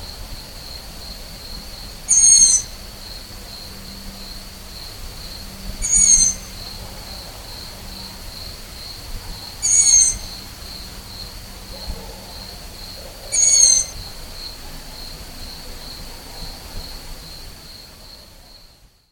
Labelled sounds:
Long-eared Owl (Asio otus)
- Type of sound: begging call